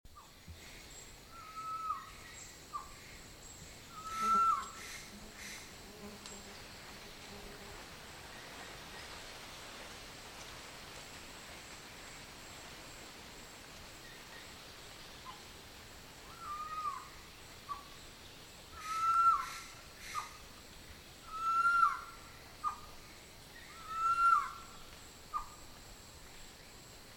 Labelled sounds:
Pavonine Quetzal (Pharomachrus pavoninus)
- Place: PNN Chiribiquete, sararamano, Colombia
- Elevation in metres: 350
- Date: 2000-01-04